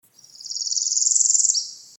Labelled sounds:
Northern Parula (Setophaga americana)
- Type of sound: song
- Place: Whiskey Hollow, NY, United States
- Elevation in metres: 50
- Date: 2008-05-10